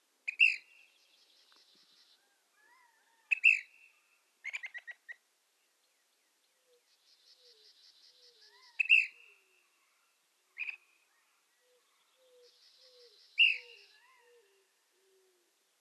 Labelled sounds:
Ash-throated Flycatcher (Myiarchus cinerascens)